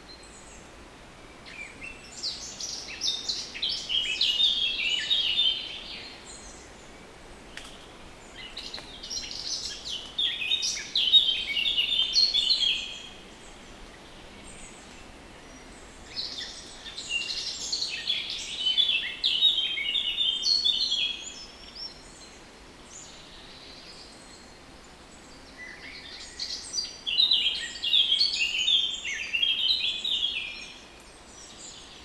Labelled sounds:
Eurasian Blackcap (Sylvia atricapilla)
- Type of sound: song